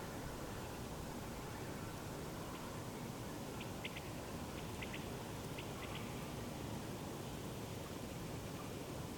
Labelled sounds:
Common Quail (Coturnix coturnix)
- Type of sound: nocturnal flight call
- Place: Moeskroen, Henegouwen, Waals Gewest, Belgium
- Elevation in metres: 30
- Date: 2020-06-14 02:46